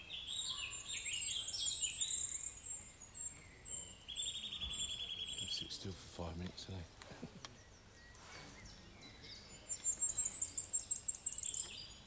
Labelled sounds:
Common Firecrest (Regulus ignicapilla)
- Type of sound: call, song
- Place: Breckland District (near Lynford), Norfolk, England, United Kingdom
- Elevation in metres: 20
- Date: 2024-03-30 10:00